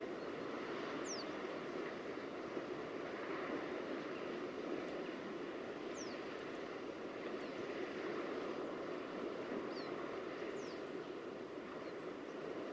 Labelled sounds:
Common Reed Bunting (Emberiza schoeniclus)
- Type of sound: call
- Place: Sweden Landsort, Sweden
- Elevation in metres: 50
- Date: 2012-10-22